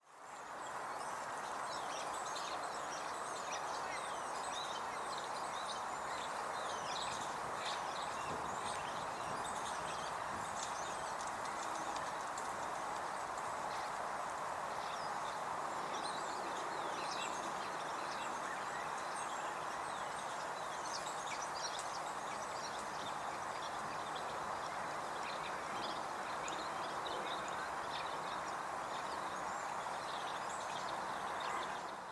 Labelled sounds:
Redwing (Turdus iliacus)
- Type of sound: call, song, flock
- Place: Genneper Parken, Eindhoven, Noord-Brabant, Netherlands
- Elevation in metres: 20
- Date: 2023-01-18 11:32